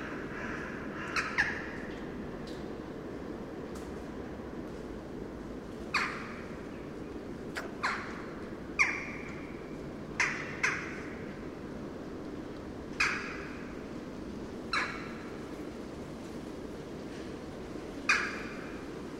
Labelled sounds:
Western Jackdaw (Coloeus monedula)
- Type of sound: call